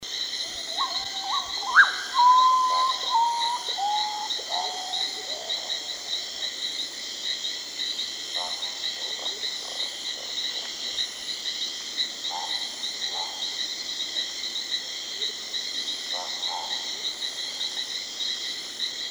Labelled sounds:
Common Potoo (Nyctibius griseus)
- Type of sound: song
- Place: Reserva Extrativista Alto Juruá. Lago Ceará, Brazil
- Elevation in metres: 220
- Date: 1999-10-02 03:30
- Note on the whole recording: in forest around settlement